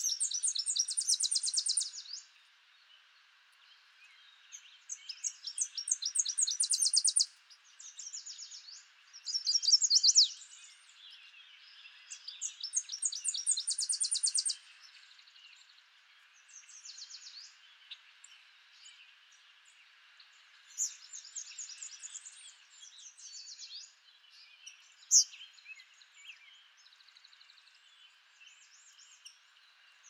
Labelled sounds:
Tennessee Warbler (Leiothlypis peregrina)
- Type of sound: song